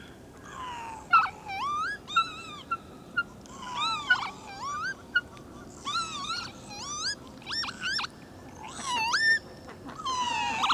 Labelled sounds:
Northern Lapwing (Vanellus vanellus)
- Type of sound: call, song
- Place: La Neuville, Nord, Hauts-de-France, France
- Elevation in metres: 50
- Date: 2021-02-24 22:21
- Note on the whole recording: Soundtrap by the water